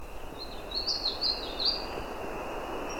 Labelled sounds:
Brown-capped Vireo (Vireo leucophrys)
- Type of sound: song
- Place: Pico Humboldt trail, Merida, Venezuela
- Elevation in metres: 2000
- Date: 1997-04-19 10:00
- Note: ID certainty 100%. (Archiv. tape 59 side A track 38 seq. B)